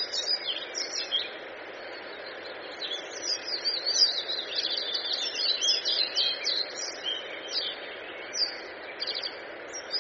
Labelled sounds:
European Pied Flycatcher (Ficedula hypoleuca)
- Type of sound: song